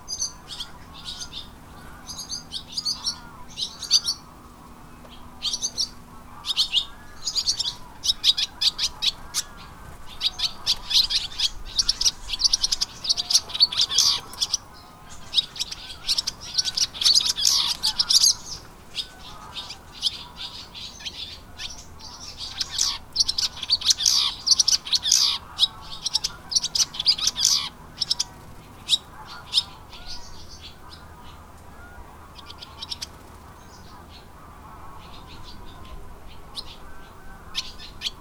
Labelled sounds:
Barn Swallow (Hirundo rustica)